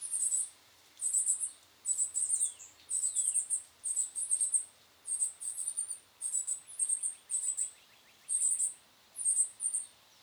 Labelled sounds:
Northern Cardinal (Cardinalis cardinalis)